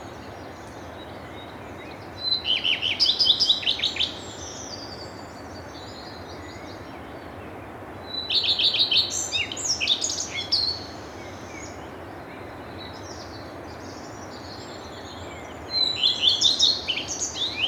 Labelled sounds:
Common Redstart (Phoenicurus phoenicurus)
- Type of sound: song